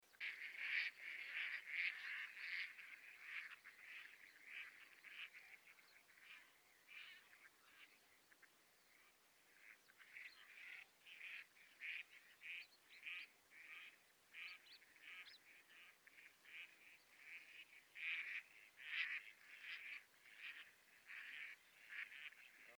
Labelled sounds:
Mallard (Anas platyrhynchos)
- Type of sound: call
- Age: adult
- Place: Chong Ming Dong Tan NR, China
- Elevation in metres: 0
- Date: 2019-01-18 9:12
- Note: 惊飞